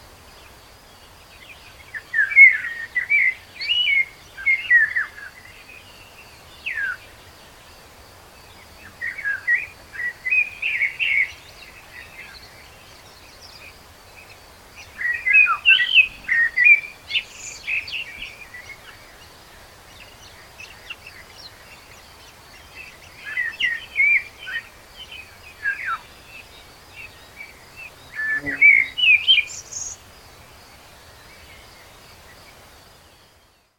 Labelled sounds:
Eurasian Golden Oriole (Oriolus oriolus)
- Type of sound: song